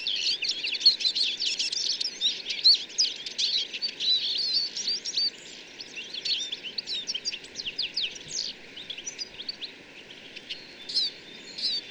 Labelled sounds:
Eurasian Siskin (Spinus spinus)
- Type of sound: song